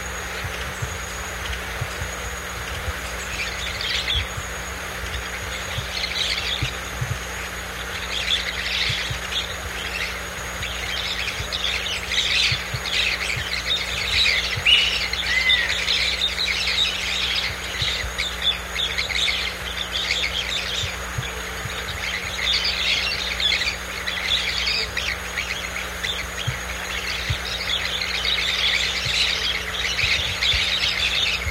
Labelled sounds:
Maroon-bellied Parakeet (Pyrrhura frontalis)
- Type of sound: flight call